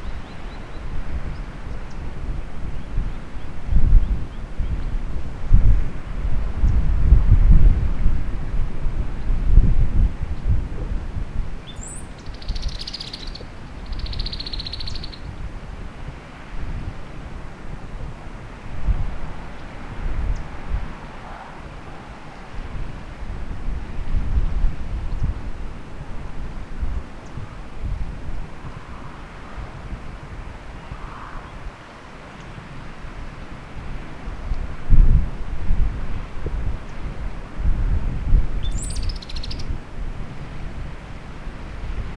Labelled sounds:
Brown-headed Cowbird (Molothrus ater)